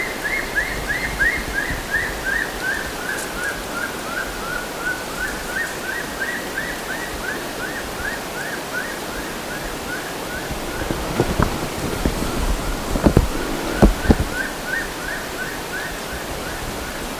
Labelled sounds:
Crowned Eagle (Stephanoaetus coronatus)
- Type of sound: song
- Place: Oriole finch (fly camp) Chita Forest, southern Udzungwa Scarp, Tanzania
- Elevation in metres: 1573
- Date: 2019-07-16 12:01